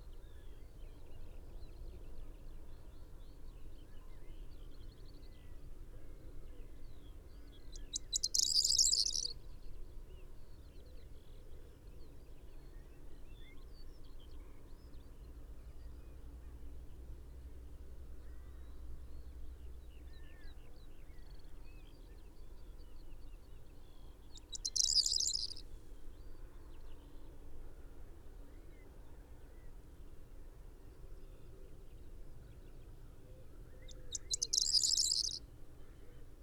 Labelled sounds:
Corn Bunting (Emberiza calandra)
- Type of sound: song